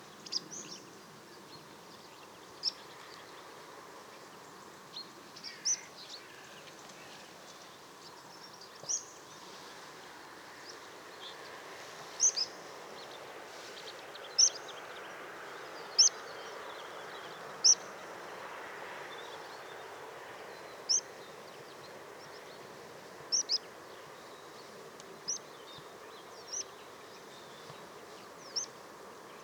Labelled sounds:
Water Pipit (Anthus spinoletta)
- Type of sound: flight call, various call
- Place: Biscarrosse, Landes, Nouvelle-Aquitaine, France
- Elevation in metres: 20
- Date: 2019-10-27 08:00